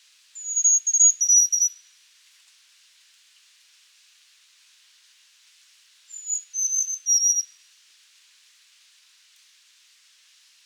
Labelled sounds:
Small Niltava (Niltava macgrigoriae)
- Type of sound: song